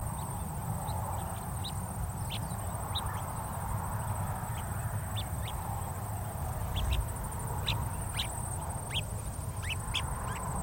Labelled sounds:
Wrybill (Anarhynchus frontalis)
- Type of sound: call, flight call
- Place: Robert Findlay Wildlife Reserve (near Miranda), New Zealand
- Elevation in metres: 0
- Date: 2020-01-19 12:00